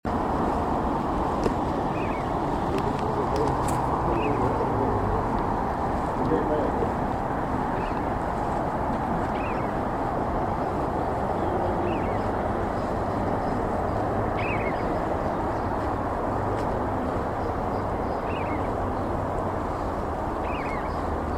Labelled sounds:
Grey Hypocolius (Hypocolius ampelinus)
- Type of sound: call
- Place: Kuwait City, Green Island, Kuwait
- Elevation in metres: 10
- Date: 2014-01-08 07:00
- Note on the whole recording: A flock of 22 Hypocolius were feeding in some fine leaved small trees just inside the main gate to Green Island. Most flew off but this one stayed behind and I was able to get some recording of it